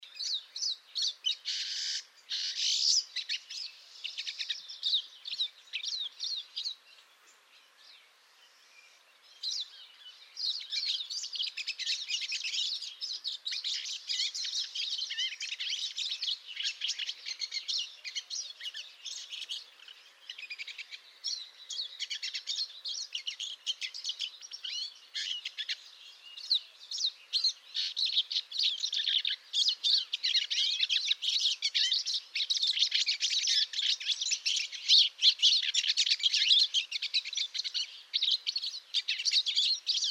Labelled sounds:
Pine Siskin (Spinus pinus)
- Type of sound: call, song
- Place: Portal, Arizona, United States
- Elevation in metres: 1400
- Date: 2015-05-13 07:19
- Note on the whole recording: a half dozen wintering or migrating birds from the canopy of an elm tree, song and calls